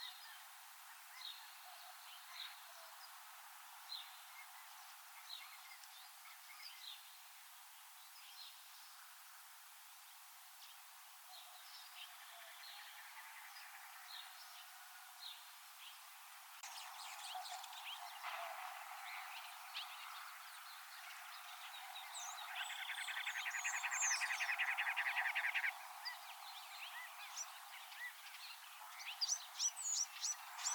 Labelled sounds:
Cactus Wren (Campylorhynchus brunneicapillus)